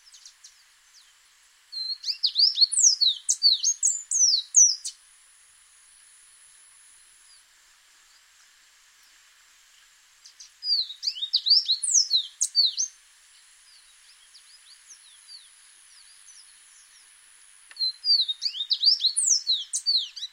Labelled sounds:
Ruddy-breasted Seedeater (Sporophila minuta)
- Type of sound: song